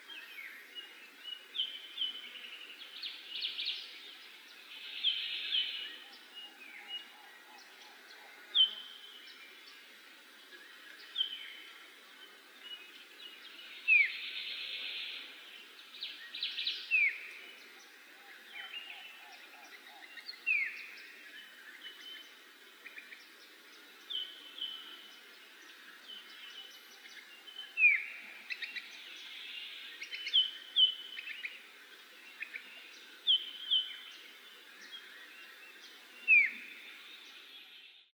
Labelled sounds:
Waller's Starling (Onychognathus walleri)
- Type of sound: call